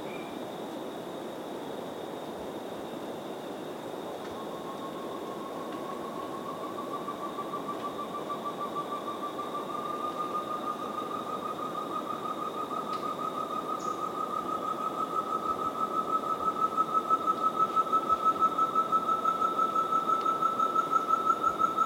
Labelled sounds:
Schwartz's Antthrush (Chamaeza turdina)
- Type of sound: song